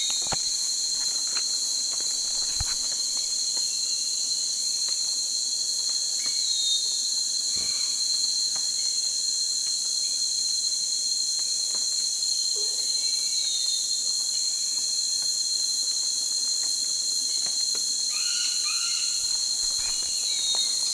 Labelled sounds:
Blue-crowned Racket-tail (Prioniturus discurus)
- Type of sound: call
- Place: Sibaliw Research Station Panay, Philippines
- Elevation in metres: 700
- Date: 2017-03-21 08:30